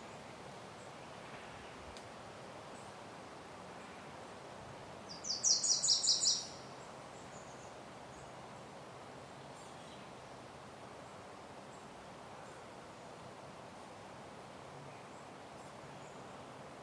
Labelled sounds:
Wilson's Warbler (Cardellina pusilla)
- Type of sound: song